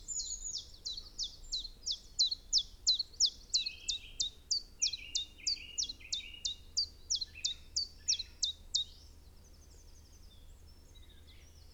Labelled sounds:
Common Chiffchaff (Phylloscopus collybita)
- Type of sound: song
- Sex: male
- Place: Ryedale District (near Helperthorpe), North Yorkshire, England, United Kingdom
- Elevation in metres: 80
- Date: 2014-04-19 07:54